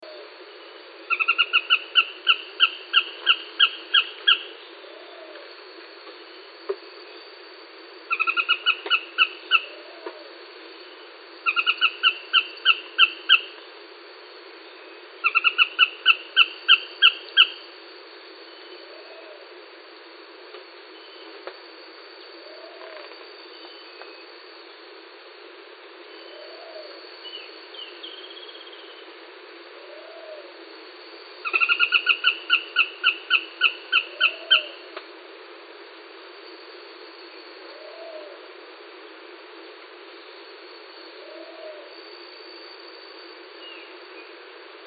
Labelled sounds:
Choco Tapaculo (Scytalopus chocoensis)
- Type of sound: song
- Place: Queremal, Valle del Cauca, Colombia
- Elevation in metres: 1400
- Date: 2017-09-16 16:46